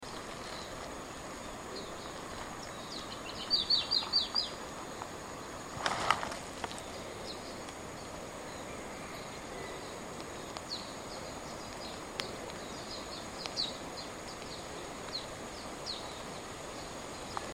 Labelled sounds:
Vanuatu White-eye (Zosterops flavifrons)
- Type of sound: call, song
- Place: Loru, Espiritu Santo, Vanuatu
- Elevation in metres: 90
- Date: 2010-03-10